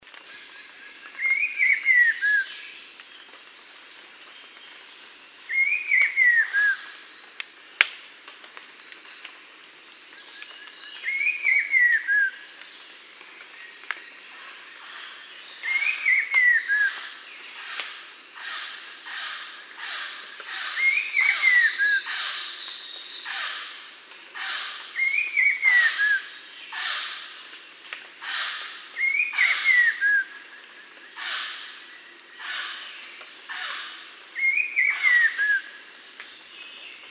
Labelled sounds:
Slate-colored Grosbeak (Saltator grossus)
- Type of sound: song
- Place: São Gabriel da Cachoeira, Amazonas, Brazil
- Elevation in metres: 70
- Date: 2004-08-07 07:35